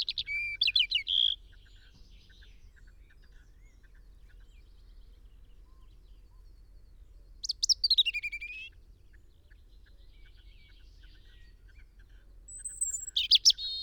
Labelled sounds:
European Robin (Erithacus rubecula)
- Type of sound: song